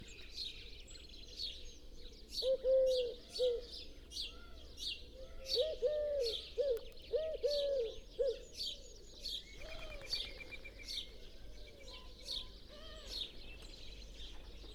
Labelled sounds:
Eurasian Collared Dove (Streptopelia decaocto)
- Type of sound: call, flight call
- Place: Ryedale District (near Helperthorpe), North Yorkshire, England, United Kingdom
- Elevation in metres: 80
- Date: 2016-04-27 06:01